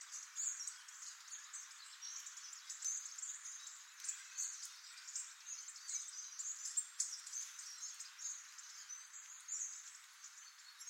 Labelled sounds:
Hawfinch (Coccothraustes coccothraustes)
- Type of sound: call
- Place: Frankfurt am Main, Darmstadt, Hessen, Germany
- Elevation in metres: 140
- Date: 2015-02-13 14:00